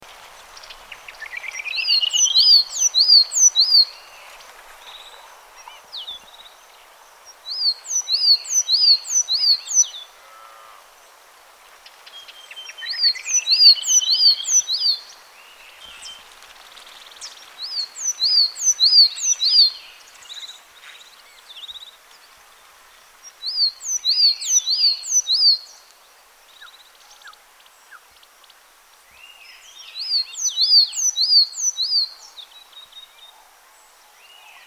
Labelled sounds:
Cabanis's Bunting (Emberiza cabanisi)
- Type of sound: song
- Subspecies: orientalis
- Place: Malawi - Luwawa Forest Lodge area, Mzimba, Northern Region, Malawi
- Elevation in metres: 1600
- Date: 2015-11-28 10:51